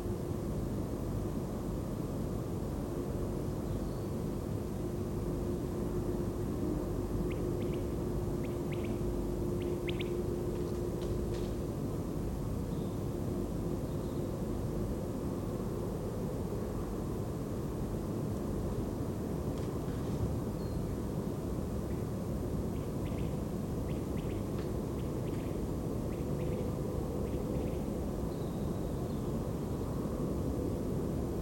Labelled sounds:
Common Quail (Coturnix coturnix)